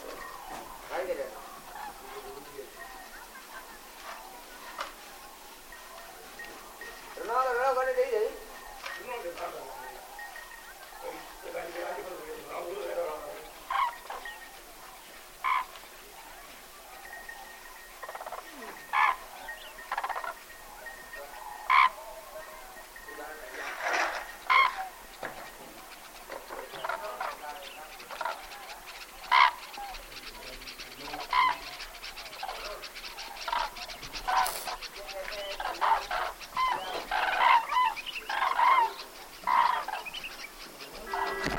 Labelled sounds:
Common Crane (Grus grus)
- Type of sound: call